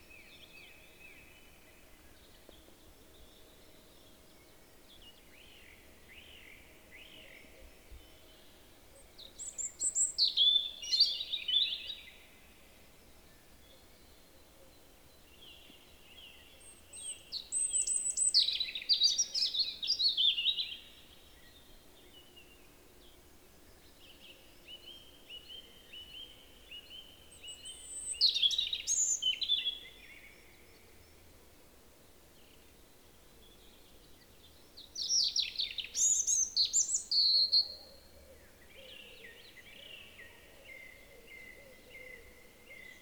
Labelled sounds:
European Robin (Erithacus rubecula)
- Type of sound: song